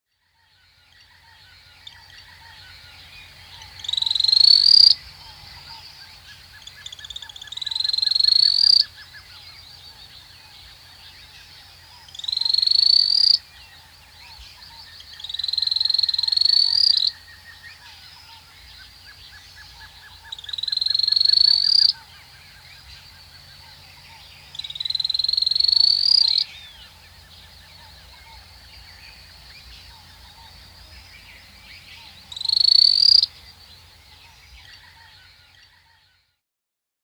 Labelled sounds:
Slender-billed Inezia (Inezia tenuirostris)
- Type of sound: song
- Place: South of Coro, Falcon, Venezuela
- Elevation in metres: 100